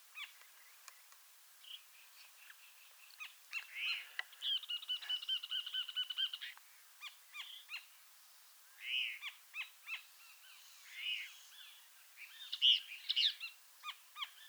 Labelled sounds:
Cassin's Kingbird (Tyrannus vociferans)